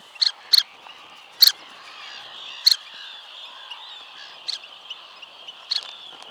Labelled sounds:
Red-necked Phalarope (Phalaropus lobatus)
- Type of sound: flight call
- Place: Rif, Iceland
- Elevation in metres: 10
- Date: 2018-07-17 18:00